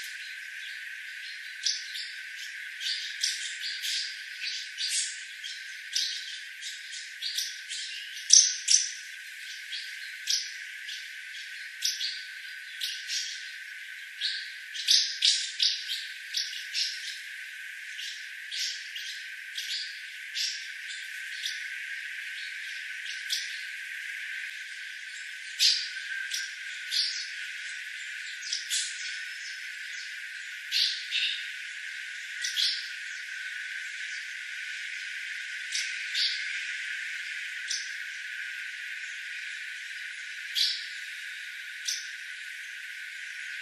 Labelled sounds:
Common House Martin (Delichon urbicum)